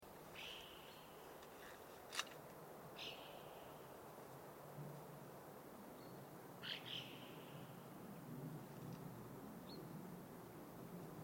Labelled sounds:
Alpine Chough (Pyrrhocorax graculus)
- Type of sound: flight call
- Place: Chamrousse, Isère, Auvergne-Rhône-Alpes, France
- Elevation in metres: 2000
- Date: 2019-10-22 15:30